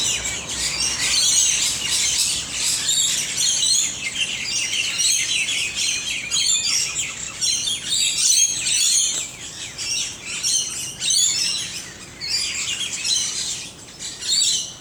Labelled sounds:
Common Myna (Acridotheres tristis)